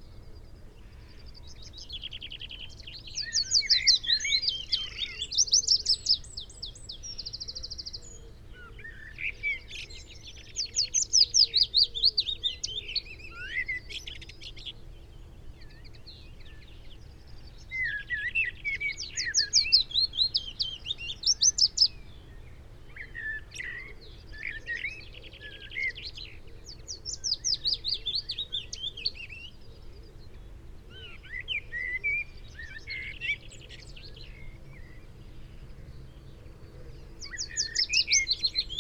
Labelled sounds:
Willow Warbler (Phylloscopus trochilus)
- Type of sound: song